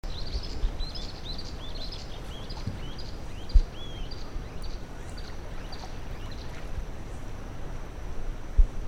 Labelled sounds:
Drab Water Tyrant (Ochthornis littoralis)
- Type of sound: call, song
- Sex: female, male
- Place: Porto Velho, Rondônia, Brazil
- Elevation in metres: 120
- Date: 2011-02-14 14:00